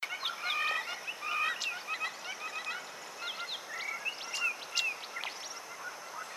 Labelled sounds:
Hamerkop (Scopus umbretta)
- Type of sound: flight call
- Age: adult
- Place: Mbhashe Local Municipality (near Mayiji), Amatole, Eastern Cape, South Africa
- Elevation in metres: 60
- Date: 2019-10-16 10:30
- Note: A bird seen and heard flying overhead towards a cliff overlooking a river in late spring